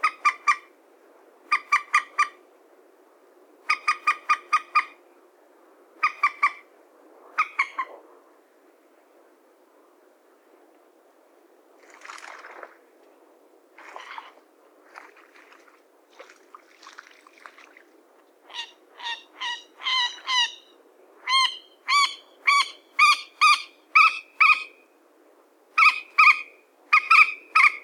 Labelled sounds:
Common Moorhen (Gallinula chloropus)
- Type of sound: call